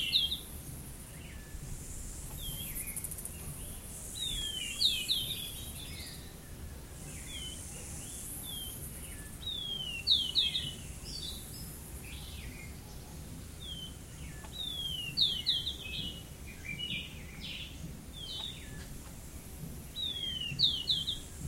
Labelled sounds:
Golden-faced Tyrannulet (Zimmerius chrysops)
- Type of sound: song